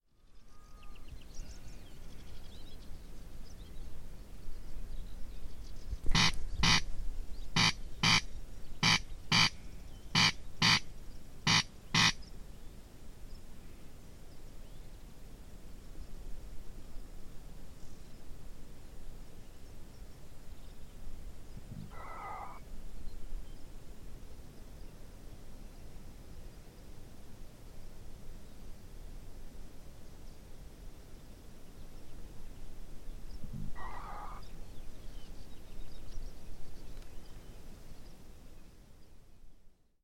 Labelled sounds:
Corn Crake (Crex crex)
- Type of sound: call
- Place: Inishbofin, Co. Galway, Ireland
- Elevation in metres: 20
- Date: 2017-05-13 05:30
- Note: Male Corncrakes occasional produce another call that is very different from loud craking. I have heard the additional vocalisation on several occasions. Each time I was very close to the bird and the sound would not have been audible beyond, say, ten metres. The sound is two-parted. Usually both parts are given but I wonder that, occasionally, just the second part is produced? However, because the first part is so low - I call it the 'rumbling tummy' part - I may not hear it if I'm not close enough. The second part - I call it the death gasp - is more audible. I do not know why the bird emits the sound but my suspicion is that the reason is connected to it feeling mildly irritated or territorial. On a few occasions I suspected that I was very close to, perhaps, a male and its mate: maybe the nest site was close to my position? I should say that I was never among the bird's habitat - usually beds of Stinging Nettles - but was, instead, hunkered down on open ground beside nettles (often I was behind a stone wall). However, for this recording, I was lying among rushes near the calling bird (that was among nettles). On one occasion I could see the bird as it gave the full call. To do so, it stood fairly upright and slightly pumped itself up. When craking, a Corncrake pouts its throat - an appearance that suggests an Adam's apple - but that was not the case when it gave the moaning sound. The whole foreparts were slightly, although noticeably, inflated. The sound can be heard at 0:21 and 0:33. Rate the quality of this recording (A is best, E worst): • A • B • C • D • E